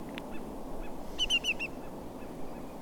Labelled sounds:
Greater Yellowlegs (Tringa melanoleuca)
- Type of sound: alarm call, flight call
- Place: Arroyo Ludueña, Funes, Santa Fe, Argentina
- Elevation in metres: 20
- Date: 2022-08-19 18:00
- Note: Llamada de alarma luego de ver mi presencia. Alarm call after seeing my presence